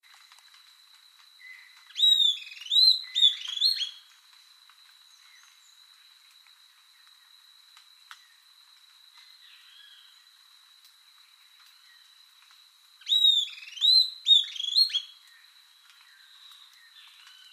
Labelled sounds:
Southern Antpipit (Corythopis delalandi)
- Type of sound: song
- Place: Reserva Ecológica de Guapi Açu (REGUA), RJ, Brazil
- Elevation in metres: 30
- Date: 2015-09-06 07:00